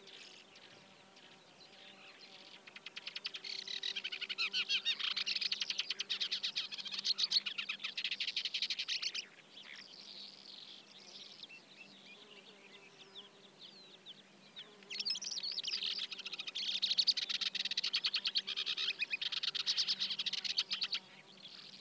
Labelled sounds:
Sykes's Warbler (Iduna rama)
- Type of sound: song